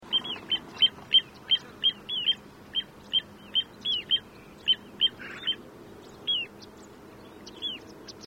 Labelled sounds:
Little Ringed Plover (Charadrius dubius)
- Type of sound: call
- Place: Llacunes de Montral, Spain
- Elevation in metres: 240
- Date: 2016-07-17 08:47